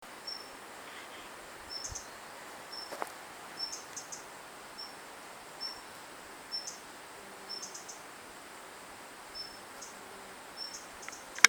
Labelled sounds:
Slaty-blue Flycatcher (Ficedula tricolor)
- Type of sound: call, song
- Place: doi pak hom pak, Thailand
- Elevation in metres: 460
- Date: 2016-03-29 14:30
- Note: I think this is in the mountains of Doi Hom pok NP